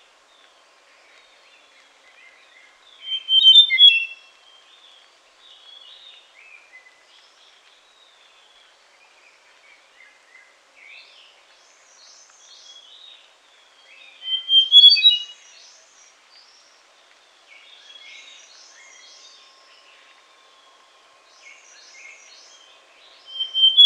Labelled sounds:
White-tailed Robin (Myiomela leucura)
- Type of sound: song